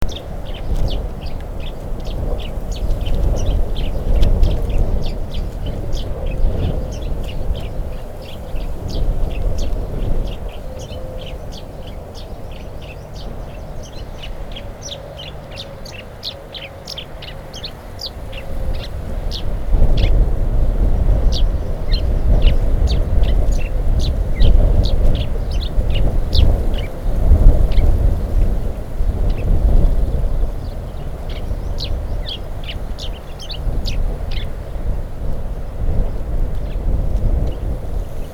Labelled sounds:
Yellow-throated Sparrow (Gymnoris xanthocollis)
- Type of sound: song
- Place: Al Gharbia, Abu Dhabi, United Arab Emirates
- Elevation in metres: 0
- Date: 2021-04-06 15:00